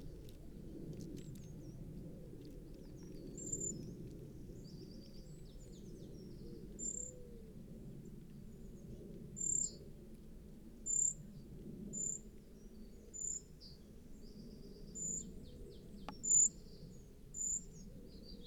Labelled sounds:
Eurasian Treecreeper (Certhia familiaris)
- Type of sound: call